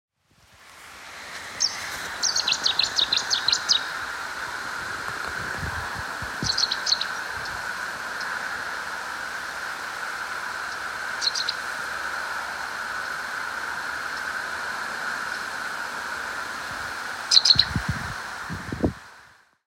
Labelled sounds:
Cetti's Warbler (Cettia cetti)
- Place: Ss71, Province of Perugia, Umbria, Italy
- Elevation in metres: 260
- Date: 2022-09-03 17:00
- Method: in the hand